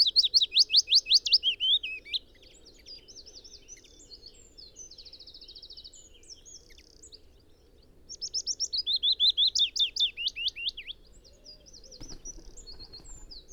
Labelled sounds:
Willow Warbler (Phylloscopus trochilus)
- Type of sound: song